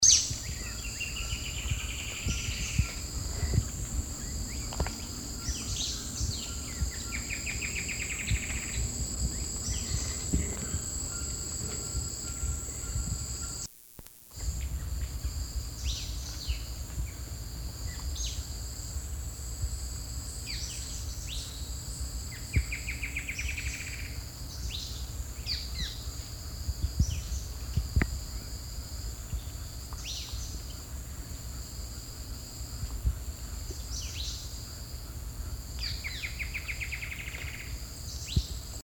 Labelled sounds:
Pygmy Antwren (Myrmotherula brachyura)
- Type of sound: song
- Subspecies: brachyura
- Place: Orellana: 'Maxus' road km 37 (27 km SSE Pompeya), Ecuador
- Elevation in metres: 250
- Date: 1994-07-02